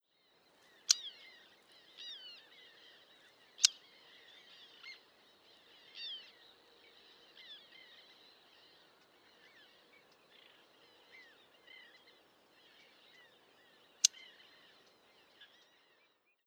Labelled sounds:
Sedge Warbler (Acrocephalus schoenobaenus)
- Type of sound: call
- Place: Aardlapalu, Kastre Rural Municipality, Tartu maakond, Estonia
- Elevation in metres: 30
- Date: 2021-07-11 06:00
- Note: Tak-call. HPF NR